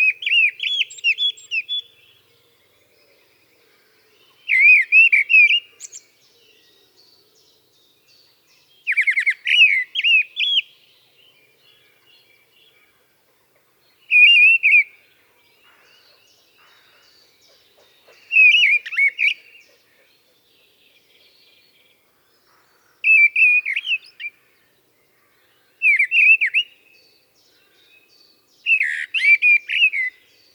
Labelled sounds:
Mistle Thrush (Turdus viscivorus)
- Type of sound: song